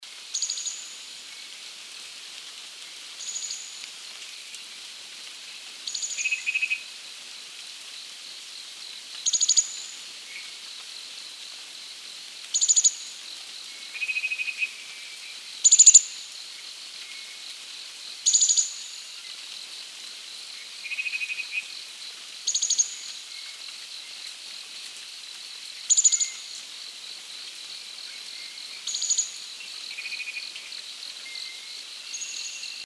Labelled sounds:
Bukidnon Woodcock (Scolopax bukidnonensis)
- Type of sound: nocturnal flight call, roding
- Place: New Bataan, Compostela Valley, Davao Region, Philippines
- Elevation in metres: 1100
- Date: 2020-02-11 05:34